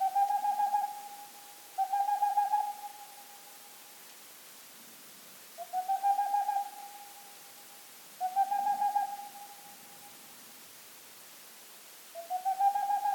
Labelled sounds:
Boreal Owl (Aegolius funereus)
- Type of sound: song